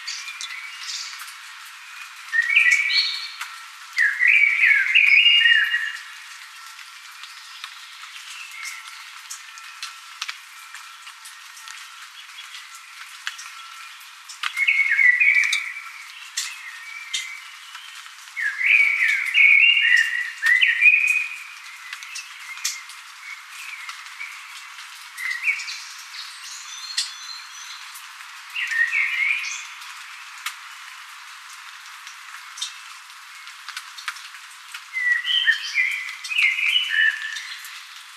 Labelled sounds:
Common Blackbird (Turdus merula)
- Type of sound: song